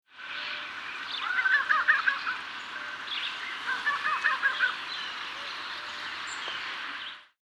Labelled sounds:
Laughing Falcon (Herpetotheres cachinnans)
- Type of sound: laugh
- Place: Guacimo road north of Tarcoles river, Puntarenas, Costa Rica
- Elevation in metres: 10
- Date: 2010-03-24 06:30